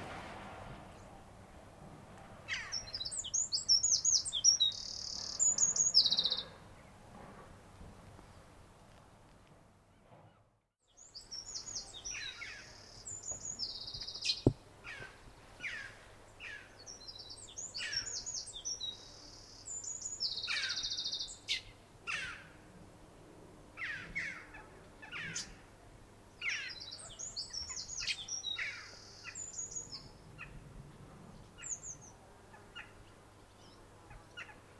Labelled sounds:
Eurasian Wren (Troglodytes troglodytes)
- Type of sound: song